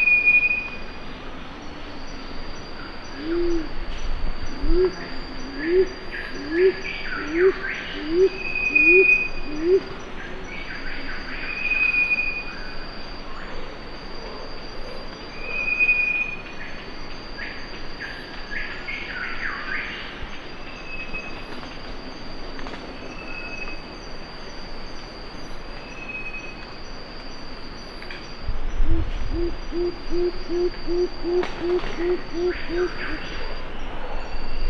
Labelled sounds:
Superb Fruit Dove (Ptilinopus superbus)
- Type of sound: song